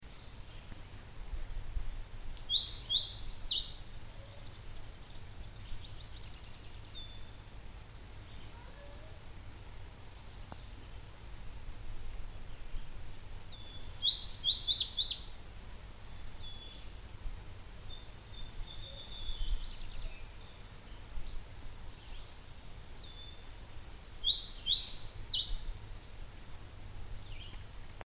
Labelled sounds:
Indigo Bunting (Passerina cyanea)
- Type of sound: aberrant, song
- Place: Stanley (near Fargo), Cass County, North Dakota, United States
- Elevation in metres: 280
- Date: 2020-06-27 11:00
- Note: Three songs from a slightly different sounding indigo bunting